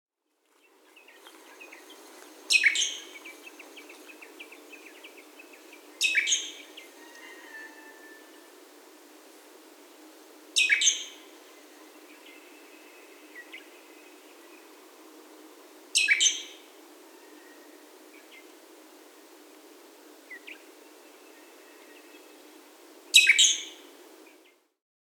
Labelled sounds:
Crescent Honeyeater (Phylidonyris pyrrhopterus)
- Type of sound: song
- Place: Cradle Mountain, Kentish Council, Tasmania, Australia
- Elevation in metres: 900
- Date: 2020-11-26 16:30